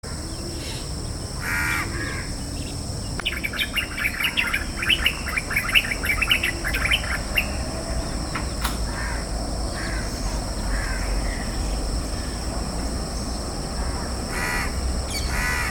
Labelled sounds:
White-browed Bulbul (Pycnonotus luteolus)
- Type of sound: call
- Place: Bardez (near Calangute), North Goa, Goa, India
- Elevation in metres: 10
- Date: 2014-11-16 08:30